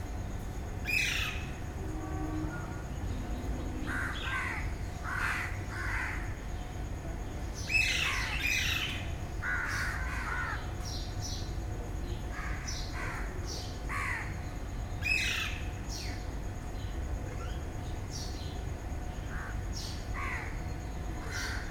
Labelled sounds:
Alexandrine Parakeet (Psittacula eupatria)
- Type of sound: call